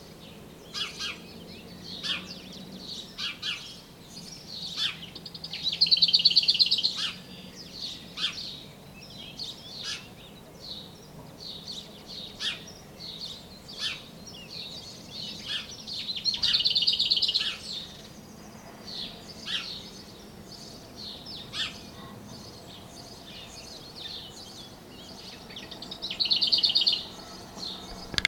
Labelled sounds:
Lesser Whitethroat (Curruca curruca)
- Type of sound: song